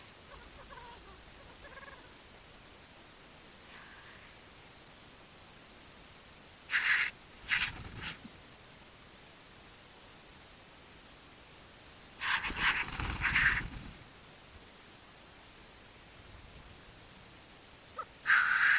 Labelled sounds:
Black Grouse (Lyrurus tetrix)